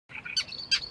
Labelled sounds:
Common Tern (Sterna hirundo)
- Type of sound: call
- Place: Dahme-Spreewald (Wolziger See), Brandenburg, Germany
- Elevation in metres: 30
- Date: 2016-05-12 07:25